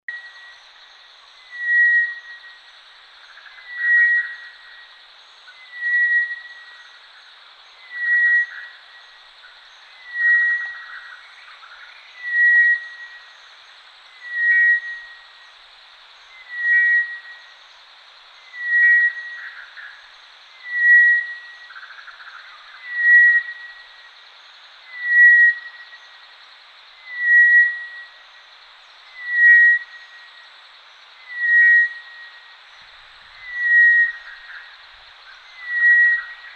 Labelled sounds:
East Coast Boubou (Laniarius sublacteus)
- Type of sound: song
- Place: Amani Mountain Reserve, Tanga, Tanzania
- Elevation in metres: 1100
- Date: 1999-09-11 07:45